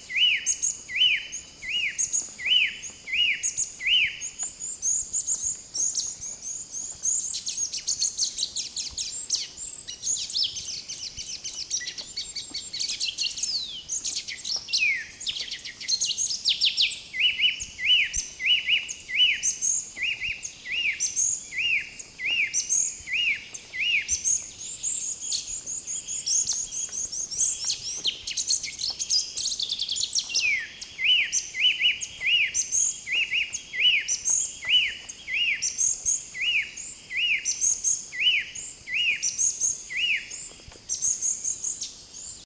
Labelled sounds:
Ochre-breasted Tanager (Chlorothraupis stolzmanni)
- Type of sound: song